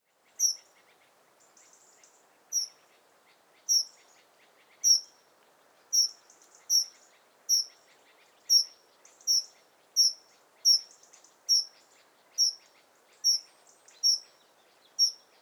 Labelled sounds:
Dunnock (Prunella modularis)
- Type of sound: call
- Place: Yumurtalık Lagünleri Milli Parkı (Halep çamı ormanı), Adana, Turkey
- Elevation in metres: 0
- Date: 2020-12-13 14:15